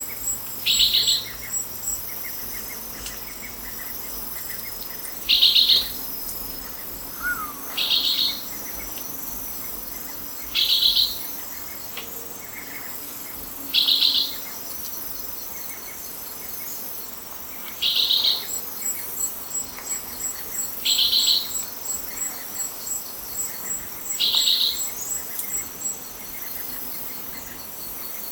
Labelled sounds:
Chestnut-bellied Euphonia (Euphonia pectoralis)
- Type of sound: call
- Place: RPPN Fazenda Moreira Sales, Goioerê, Paraná., Brazil
- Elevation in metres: 440
- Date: 2015-05-02 17:00